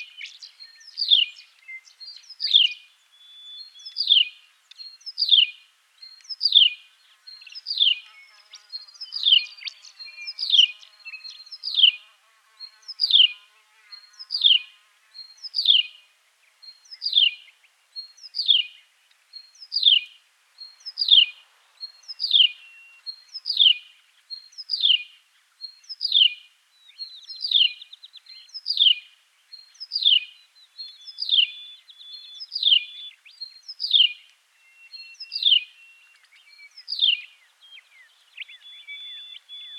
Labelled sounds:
Chirruping Wedgebill (Psophodes cristatus)
- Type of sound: song